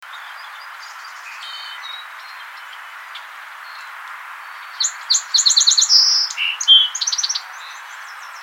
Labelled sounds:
Song Sparrow (Melospiza melodia)
- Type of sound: song
- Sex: male
- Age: adult
- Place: Vanport Wetlands, North Porthland, Multnomah County, Oregon, United States
- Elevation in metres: 0
- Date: 2019-06-02 09:56